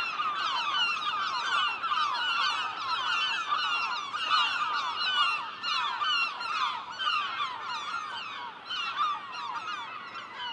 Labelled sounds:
European Herring Gull (Larus argentatus)
- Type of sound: call